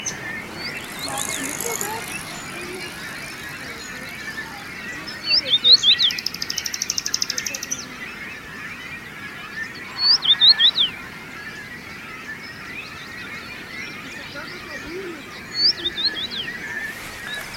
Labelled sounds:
Common Rosefinch (Carpodacus erythrinus)
- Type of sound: song
- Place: Castricum, Castricum, Noord-Holland, Netherlands
- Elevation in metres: 0
- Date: 2018-05-20 09:30